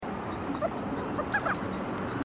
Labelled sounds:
Nacunda Nighthawk (Chordeiles nacunda)
- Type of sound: call
- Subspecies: coryi
- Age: adult
- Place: Careiro, Amazonas, Brazil
- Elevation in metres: 20
- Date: 2020-07-10 10:30